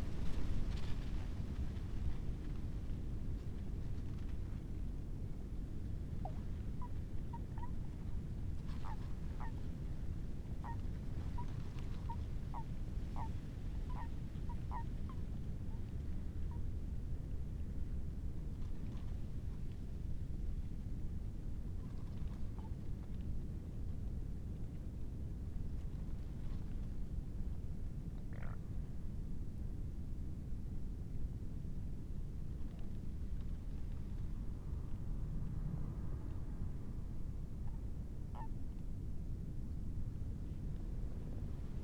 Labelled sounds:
Common Frog (Rana temporaria)
- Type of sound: advertisement call